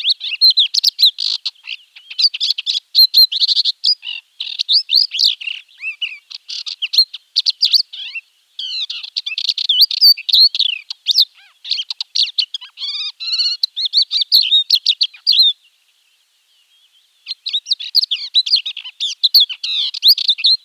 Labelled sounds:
Thekla's Lark (Galerida theklae)